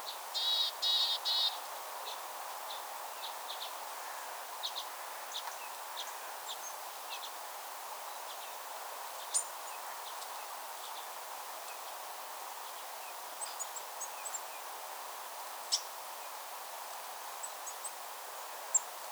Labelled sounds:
Willow Tit (Poecile montanus)
- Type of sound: call